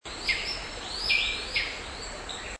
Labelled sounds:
Cinnamon-vented Piha (Lipaugus lanioides)
- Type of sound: song
- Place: Patrimônio - Paraty - RJ, Brazil
- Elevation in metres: 70
- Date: 2006-09-09 11:00